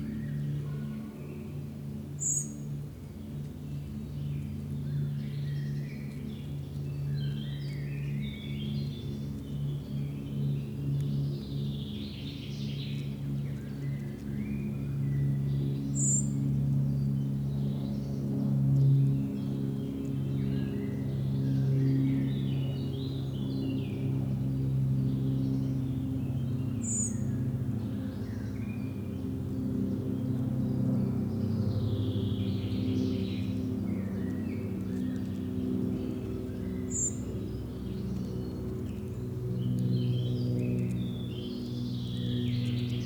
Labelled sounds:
Common Blackbird (Turdus merula)
- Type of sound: call